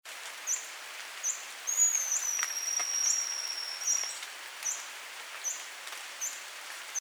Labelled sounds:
Bronze-olive Pygmy Tyrant (Pseudotriccus pelzelni)
- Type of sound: song
- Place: Fundo Alto Nieva, San Martin dept, Peru
- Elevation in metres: 1900
- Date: 2015-07-26 10:00
- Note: Response to playback from a bird 2-5m up in understory of cloudforest above creek on slope